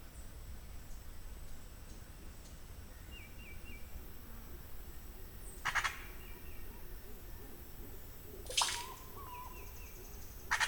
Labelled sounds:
Chestnut-headed Oropendola (Psarocolius wagleri)